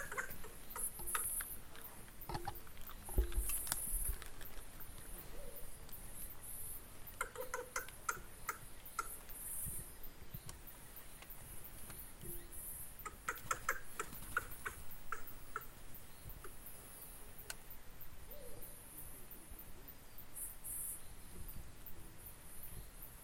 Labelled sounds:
Andean Motmot (Momotus aequatorialis)